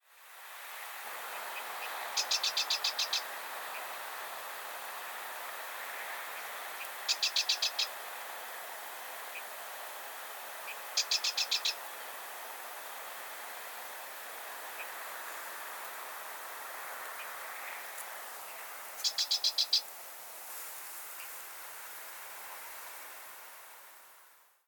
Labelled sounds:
Sardinian Warbler (Curruca melanocephala)
- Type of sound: call
- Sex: male
- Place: Praia do Forte do Cão, Caminha, Viana do Castelo, Portugal
- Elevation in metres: 0
- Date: 2022-01-30 12:11